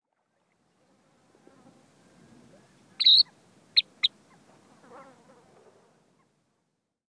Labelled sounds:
Broad-billed Sandpiper (Calidris falcinellus)
- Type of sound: call, flight call
- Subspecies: sibirica
- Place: Jiuduansha Wetland National Nature Reserve, Shanghai, China
- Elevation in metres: 0
- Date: 2023-09-08 13:24